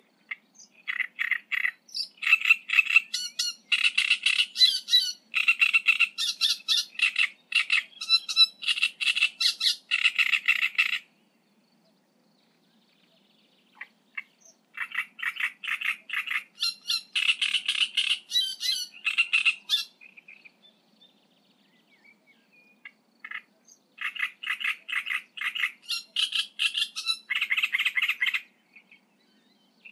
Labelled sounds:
Great Reed Warbler (Acrocephalus arundinaceus)
- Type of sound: song
- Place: Oder-Spree (near Spreenhagen), Brandenburg, Germany
- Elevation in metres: 40
- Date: 2020-06-28 04:37